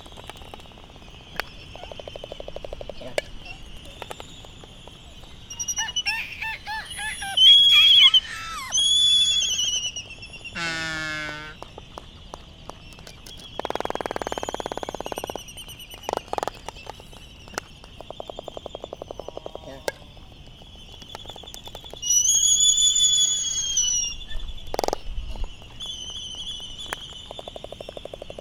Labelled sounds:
Laysan Albatross (Phoebastria immutabilis)